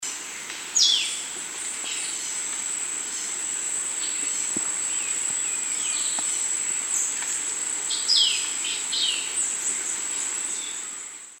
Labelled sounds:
White-winged Shrike-Tanager (Lanio versicolor)
- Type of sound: call
- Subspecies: parvus
- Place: Floresta Nacional do Tapajós, km67, Brazil
- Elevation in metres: 170
- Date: 2000-11-26 09:09